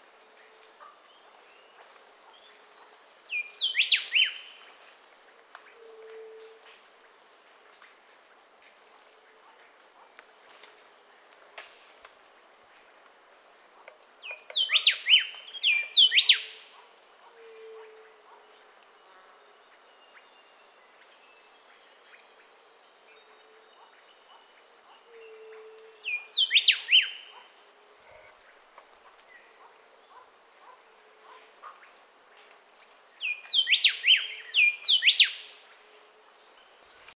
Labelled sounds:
Happy Wren (Pheugopedius felix)
- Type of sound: song